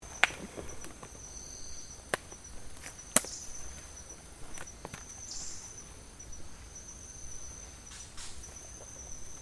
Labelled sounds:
Grey-headed Canary-flycatcher (Culicicapa ceylonensis)
- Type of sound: alarm call
- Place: Teak plantation, Vientiane Prefecture, Laos
- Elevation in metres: 200
- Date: 2018-11-10 18:30